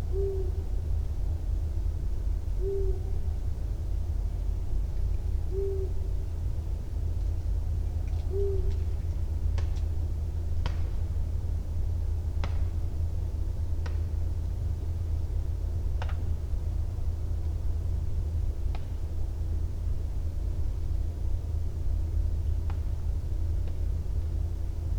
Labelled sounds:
Long-eared Owl (Asio otus)
- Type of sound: song